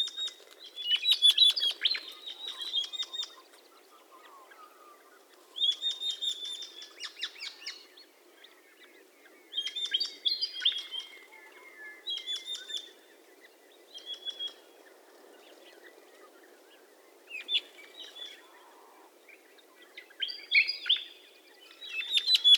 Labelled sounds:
Chestnut-crowned Babbler (Pomatostomus ruficeps)
- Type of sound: call